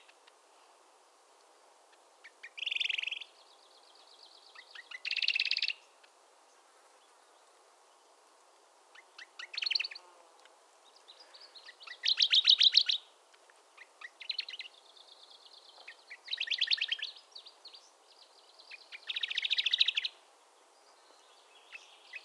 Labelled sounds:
Radde's Warbler (Phylloscopus schwarzi)
- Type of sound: song